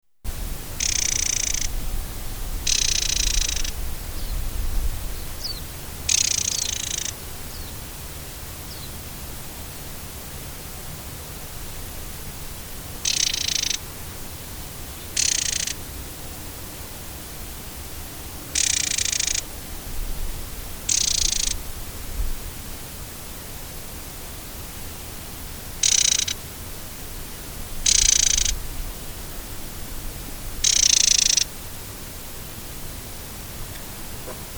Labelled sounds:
Spectacled Warbler (Curruca conspicillata)
- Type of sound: call
- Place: Barranco de Rio Cabras, Fuerteventura, Spain
- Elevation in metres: 15
- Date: 2008-03-06